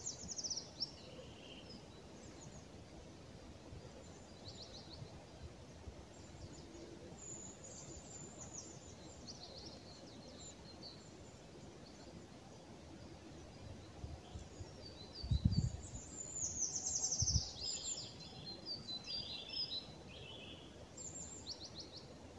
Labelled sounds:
Eurasian Treecreeper (Certhia familiaris)